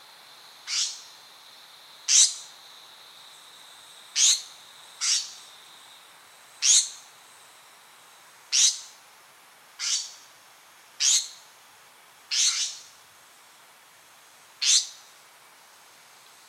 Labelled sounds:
Black-cheeked Gnateater (Conopophaga melanops)
- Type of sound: call